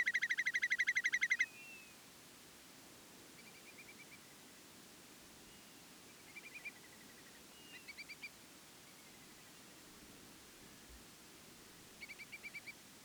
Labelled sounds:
Eurasian Whimbrel (Numenius phaeopus)